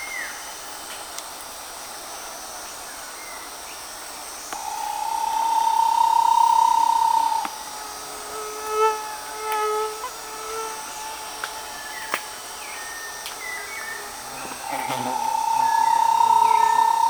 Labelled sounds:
Bahia Tapaculo (Eleoscytalopus psychopompus)
- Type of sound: canto